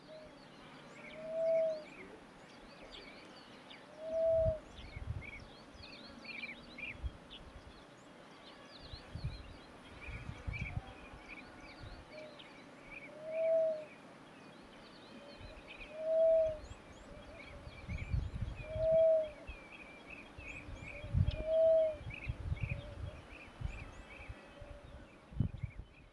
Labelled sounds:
Namaqua Dove (Oena capensis)
- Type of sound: song
- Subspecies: capensis
- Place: Gamadji Sare, Podor, Senegal
- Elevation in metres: 10
- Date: 2018-10-05 07:30